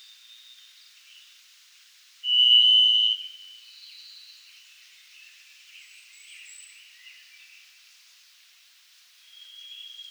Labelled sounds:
Varied Thrush (Ixoreus naevius)
- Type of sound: song